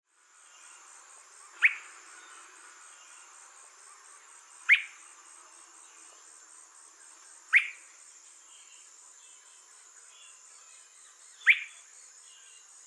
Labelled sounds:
Black-billed Thrush (Turdus ignobilis)
- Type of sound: call
- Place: Fauna Forever Base, Puerto Maldonado, Madre de Dios, Peru
- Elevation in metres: 180
- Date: 2013-02-18 06:36
- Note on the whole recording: Calling with a large worm in the bill. Habitat: fields and gardens surrounded by scrub and secondary forest